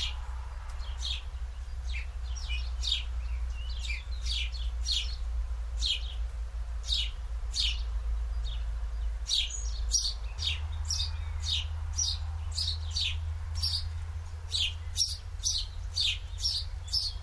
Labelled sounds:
House Sparrow (Passer domesticus)
- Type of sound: song